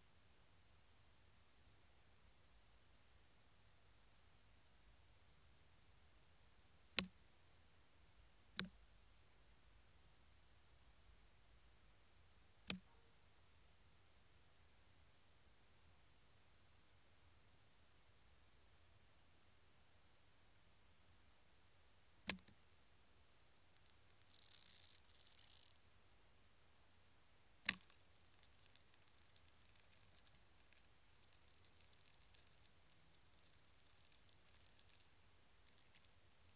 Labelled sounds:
Stripe-winged Grasshopper (Stenobothrus lineatus)